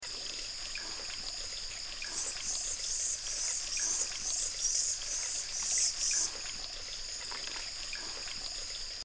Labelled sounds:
Pectoral Sparrow (Arremon taciturnus)
- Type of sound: call
- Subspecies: taciturnus
- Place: Mitu, Vaupes, Colombia
- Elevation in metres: 190
- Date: 2011-06-14 09:00